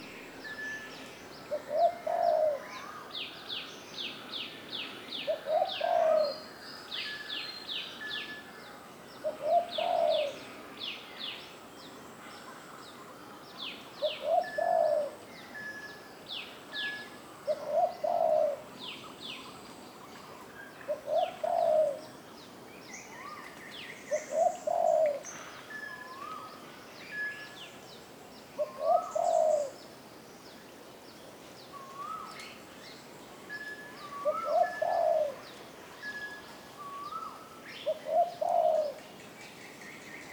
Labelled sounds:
Spotted Dove (Spilopelia chinensis)
- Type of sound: song
- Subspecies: tigrina
- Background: Asian Koel (Eudynamys scolopaceus), Greater Racket-tailed Drongo (?)
- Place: Bang Kachao, Samut Prakan, Thailand
- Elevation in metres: 0
- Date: 2016-02-24 09:43